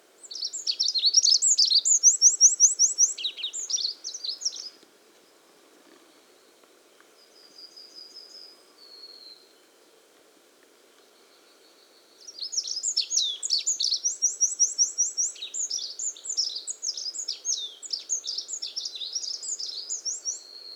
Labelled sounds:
Olive-backed Pipit (Anthus hodgsoni)
- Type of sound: song
- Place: Kabansky District, Buryatiya Republits, Russian Federation
- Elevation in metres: 460
- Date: 2019-06-22 05:00